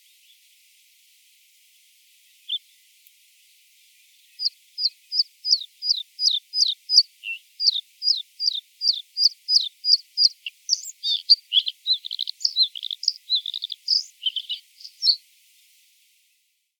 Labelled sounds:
Bluethroat (Luscinia svecica)
- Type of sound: song